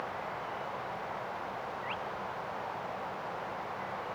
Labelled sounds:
Spotted Crake (Porzana porzana)
- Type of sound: nocturnal flight call
- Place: Châlons-en-Champagne, Marne, Grand Est, France
- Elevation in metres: 80
- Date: 2021-03-22 04:30